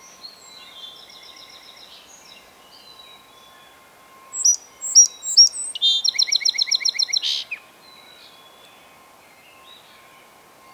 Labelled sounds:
Song Sparrow (Melospiza melodia)
- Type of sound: song